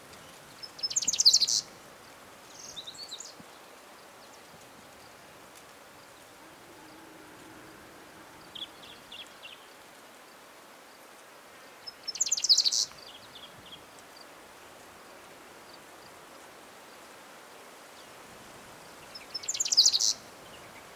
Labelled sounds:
Cinnamon-breasted Bunting (Emberiza tahapisi)
- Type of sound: song
- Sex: male
- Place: Salalah, Dhofar Governorate, Oman
- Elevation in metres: 100
- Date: 2023-10-29 14:00
- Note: HPF 750Hz, -6dB